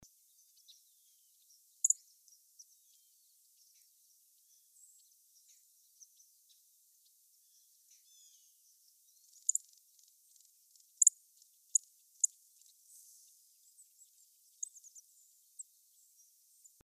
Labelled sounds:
Dark-eyed Junco (Junco hyemalis)
- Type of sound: flight call
- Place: Oxford, Lafayette County, Mississippi, United States
- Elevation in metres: 90
- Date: 2015-10-30 09:00
- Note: Perched in the middle branches of 4m pine tree along the fenceline. Flushed from the adjacent grass into the tree and appeared to be agitated by my presence. Vocalized as it flew across my path within about 5m of the microphone. Heavily edited to highlight the call notes. FFT filter in Adobe Audition, Blackman window, 2048 pts, 6kHz-14kHz. Then amplified 6dB. State waterfowl refuge along the margins of USACE flood control reservoir. Strip along the lake margins ~1km wide of moist soil grassland with mix of forbs, native warm season grasses (Andropogon, Schyzachyrium, Eragrostis, Aristida, etc.), and some sparse woody vegetation (Cephalanthus, Quercus saplings, etc.) bounded by oak hickory forest and, in places, pine plantation. Three or four shallow waterfowl impoundments partially flooded in the winter